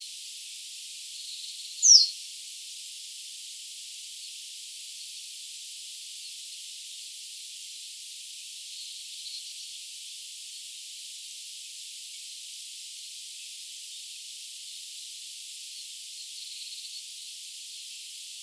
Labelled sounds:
Common Reed Bunting (Emberiza schoeniclus)
- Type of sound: call
- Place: Siebentischwald, Augsburg, Bavarian Swabia, Bavaria, Germany
- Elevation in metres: 500
- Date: 2014-03-08 08:00
- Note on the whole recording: at a little heath -- sound was trapped